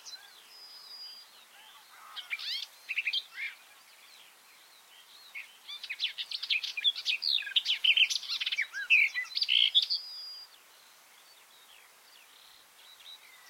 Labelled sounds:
Garden Warbler (Sylvia borin)
- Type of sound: song